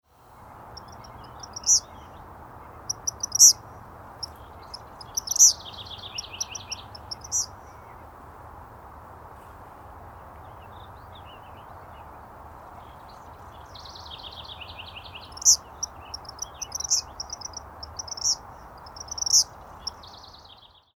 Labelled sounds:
Eastern Kingbird (Tyrannus tyrannus)
- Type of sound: call
- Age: adult
- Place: Inglewood Bird Sanctuary, Calgary, Alberta, Canada
- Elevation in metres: 1000
- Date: 2022-07-19 06:20
- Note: Bird came flying and landed at the top of a shrub. Rather heavy noice reduction due to nearby highway